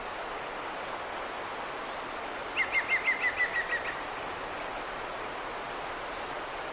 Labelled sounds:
European Green Woodpecker (Picus viridis)
- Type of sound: song
- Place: Ristolas, Hautes-Alpes, Provence-Alpes-Côte d'Azur, France
- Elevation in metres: 1700
- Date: 2020-08-10 07:00
- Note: In the larches, on the edge of the forest. This song is a little slow